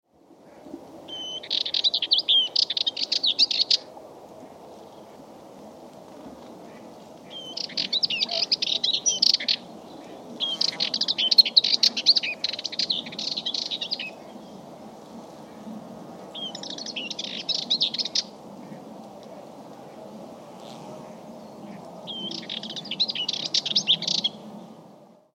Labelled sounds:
Sardinian Warbler (Curruca melanocephala)
- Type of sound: song
- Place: Barazón, Santiso, A Coruña, Galicia, Spain
- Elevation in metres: 420
- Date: 2022-02-26 12:30